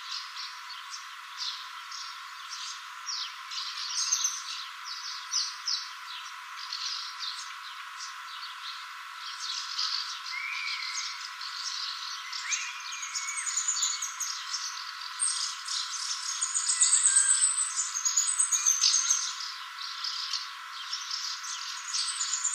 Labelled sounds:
Little Swift (Apus affinis)
- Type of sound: flight call